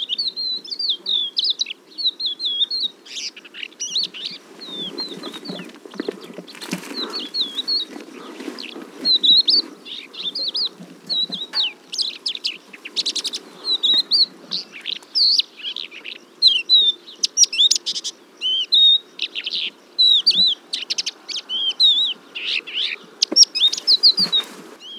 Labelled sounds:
Crested Lark (Galerida cristata)
- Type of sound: song